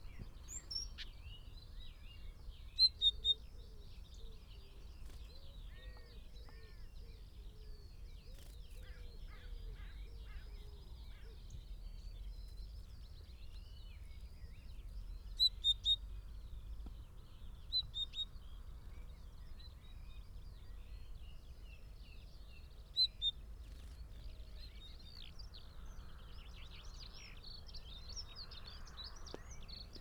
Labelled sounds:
Great Tit (Parus major)
- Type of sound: call
- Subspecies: newtoni
- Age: adult
- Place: Ryedale District(near Helperthorpe), North Yorkshire, England, United Kingdom
- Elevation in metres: 80
- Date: 0202-03-16 07:52
- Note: Great tit call ... parabolic with dpa 4060s to MixPre 3 ... not filtered ... background noise